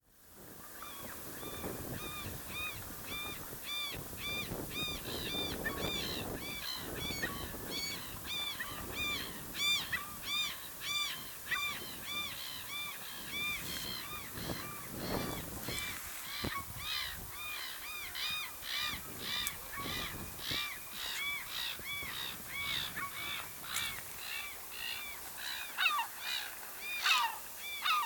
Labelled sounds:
Common Gull (Larus canus)
- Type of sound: flight call
- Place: Estuário do Âncora, Caminha, Viana do Castelo, Portugal
- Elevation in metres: 0
- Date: 2022-01-30 13:39
- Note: A ridibundus chasing a canus in flight